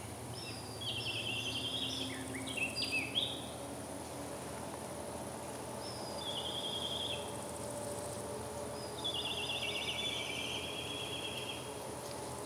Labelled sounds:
Black Kite (Milvus migrans)
- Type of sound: call